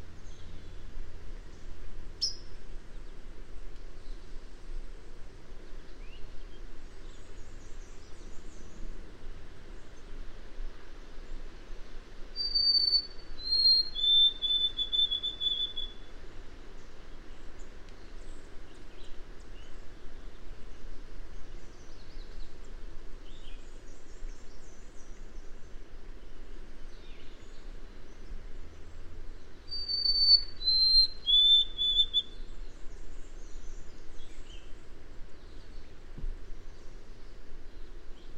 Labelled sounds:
White-throated Sparrow (Zonotrichia albicollis)